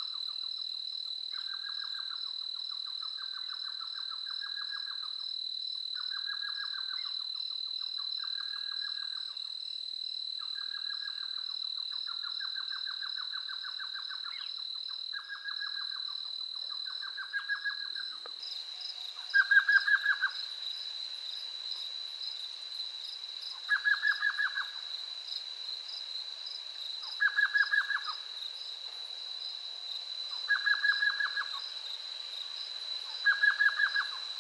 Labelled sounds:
Elf Owl (Micrathene whitneyi)